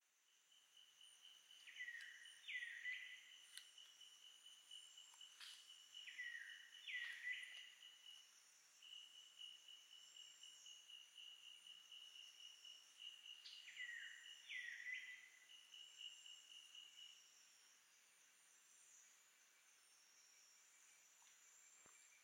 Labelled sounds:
African Emerald Cuckoo (Chrysococcyx cupreus)
- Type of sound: song
- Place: Parc National de la Forêt du Banco, Abidjan, Ivory Coast
- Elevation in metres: 30
- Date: 2015-08-01 11:30